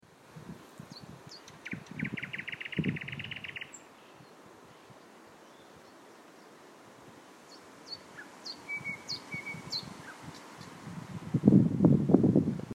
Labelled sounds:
Thrush Nightingale (Luscinia luscinia)
- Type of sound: song
- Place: Umeå Municipality, Västerbottens län, Sweden
- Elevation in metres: 10
- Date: 2018-06-04 23:30